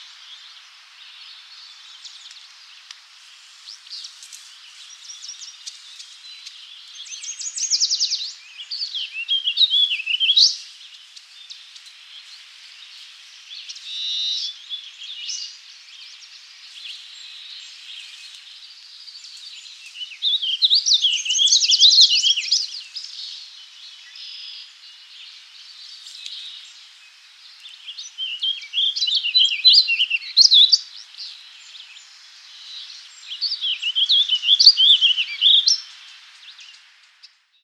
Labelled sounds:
Warbling Vireo (Vireo gilvus)